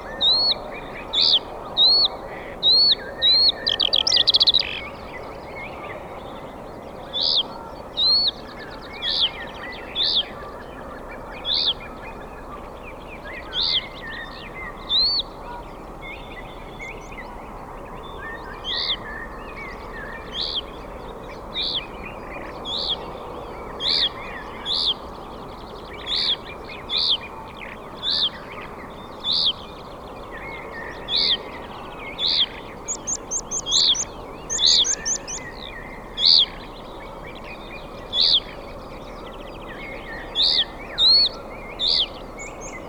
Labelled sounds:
Eurasian Skylark (Alauda arvensis)
- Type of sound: call